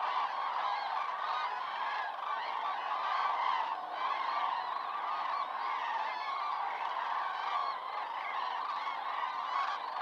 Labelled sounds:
Common Crane (Grus grus)